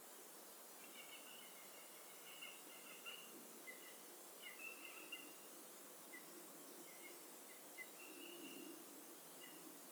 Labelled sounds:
Grey-headed Woodpecker (Picus canus)
- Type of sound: flight alarm call
- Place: Bobingen / Schwettinger -in Bayern, Germany
- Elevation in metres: 516
- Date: 2020-10-22